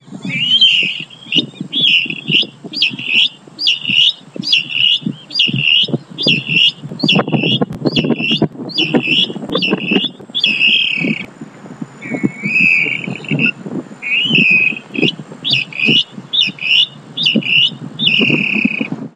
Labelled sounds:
Plumbeous Rail (Pardirallus sanguinolentus)
- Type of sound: ?, song
- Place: Uruguay Laguna del Diario, Maldonado, Uruguay
- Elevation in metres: 5
- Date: 2012-02-25